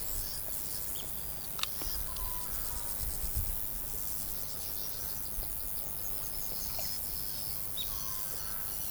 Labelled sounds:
Black-winged Stilt (Himantopus himantopus)
- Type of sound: call
- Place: Arrondissement de Chalon-sur-Saône (near Verjux), Saône-et-Loire, Bourgogne-Franche-Comté, France
- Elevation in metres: 170
- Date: 2021-07-21 09:00
- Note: Lone first year bird